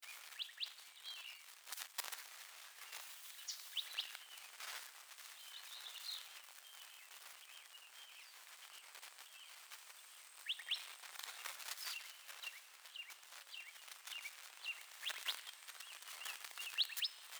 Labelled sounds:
Curve-billed Thrasher (Toxostoma curvirostre)
- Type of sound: call
- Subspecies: celsum
- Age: adult
- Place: Silver Creek, Perilla Mountains, Cochise County, Arizona, United States
- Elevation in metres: 1300
- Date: 2022-07-25 08:26
- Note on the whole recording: not seen; Chiricahua vocal type of celsum; ugly recording from some technical problem